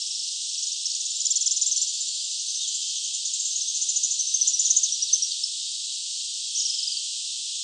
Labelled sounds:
White-throated Needletail (Hirundapus caudacutus)
- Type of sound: song
- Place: Baikal Ringing Station, Tankhoy, Irkutsk, Russian Federation
- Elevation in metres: 440
- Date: 2018-06-09 07:16